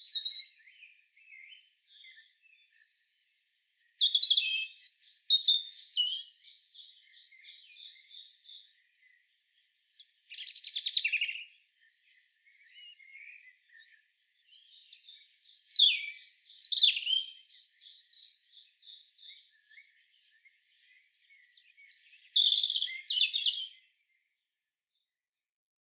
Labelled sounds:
European Robin (Erithacus rubecula)
- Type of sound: song